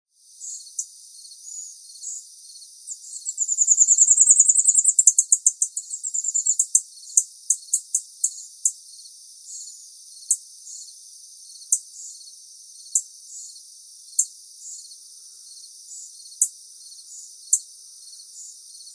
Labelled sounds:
Field Sparrow (Spizella pusilla)
- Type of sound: twittering
- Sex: male
- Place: Lower Moreland (near Huntingdon Valley), Montgomery, Pennsylvania, United States
- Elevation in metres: 40
- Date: 2013-08-20 07:00
- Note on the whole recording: seems to serve as a song in fall